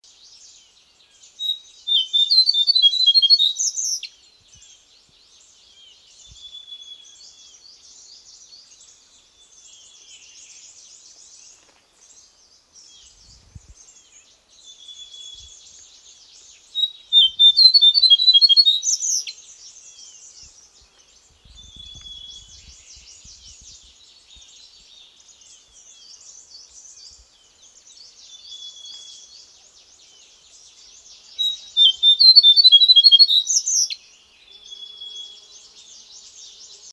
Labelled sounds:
Rusty-bellied Shortwing (Brachypteryx hyperythra)
- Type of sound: song
- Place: Lava, Darjeeling, West Bengal, India
- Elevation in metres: 2100
- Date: 2009-04-30